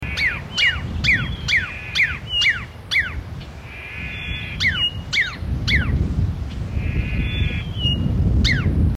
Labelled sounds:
Black-backed Puffback (Dryoscopus cubla)
- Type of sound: call
- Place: Bonamanzi Game Park, KwaZulu-Natal, South Africa
- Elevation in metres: 65
- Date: 2003-10-05